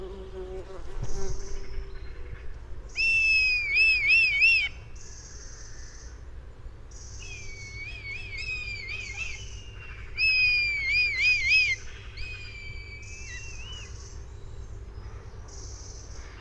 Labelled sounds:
Red Kite (Milvus milvus)
- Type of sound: call
- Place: Ireland (near Avoca), Wicklow, County Wicklow, Ireland
- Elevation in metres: 30
- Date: 2021-06-17 20:00